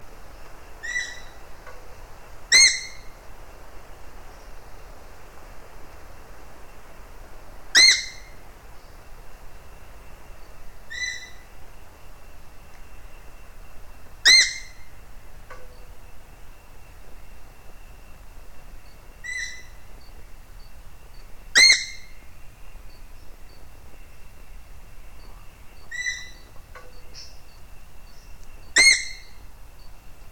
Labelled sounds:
Stygian Owl (Asio stygius)
- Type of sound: call
- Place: Yacambu NP, Lara, Venezuela
- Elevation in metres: 1300
- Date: 1997-03-08 05:00
- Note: ID certainty 70%. (Archiv. tape 54 side A track 1 seq. C)